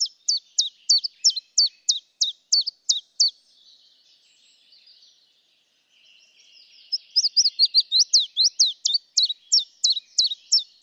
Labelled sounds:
Common Chiffchaff (Phylloscopus collybita)